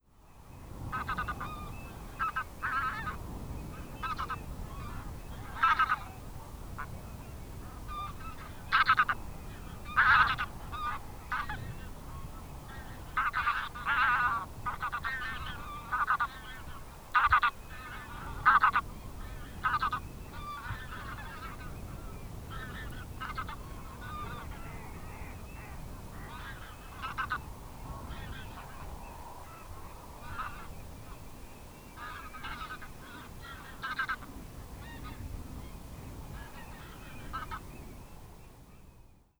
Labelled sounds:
Greylag Goose (Anser anser)
- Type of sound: flight call
- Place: Tierra de Campos (near Villafáfila), Zamora, Castile and León, Spain
- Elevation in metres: 700
- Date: 2023-12-03 12:30